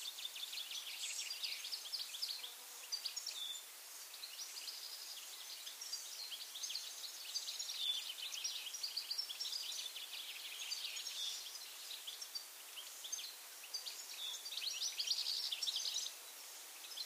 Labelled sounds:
European Goldfinch (Carduelis carduelis)